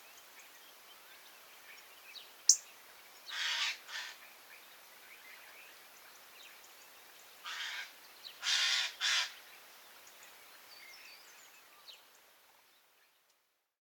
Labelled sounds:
Eurasian Jay (Garrulus glandarius)
- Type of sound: call